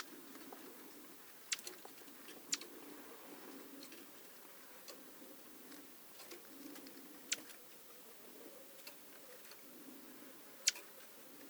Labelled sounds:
Verdin (Auriparus flaviceps)